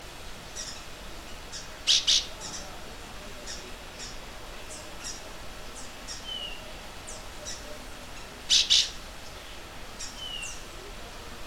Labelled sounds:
Chestnut-bellied Euphonia (Euphonia pectoralis)
- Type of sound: call
- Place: Itatiaia National Park, Rio de Janeiro, Brazil
- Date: 2004-07-29 16:00
- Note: ID certainty 100%. (Archiv. tape 327 side A track 11 seq. B)